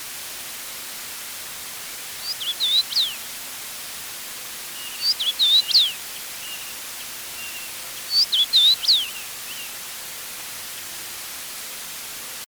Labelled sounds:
Common Rosefinch (Carpodacus erythrinus)
- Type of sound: song